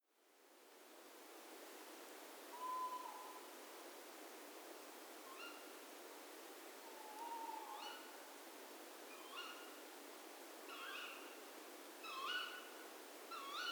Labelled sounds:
Tawny Owl (Strix aluco)
- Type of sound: call, song
- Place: ROD Browarnik (near Tychy), Tychy, śląskie, Poland
- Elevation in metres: 260
- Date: 2020-04-08 01:43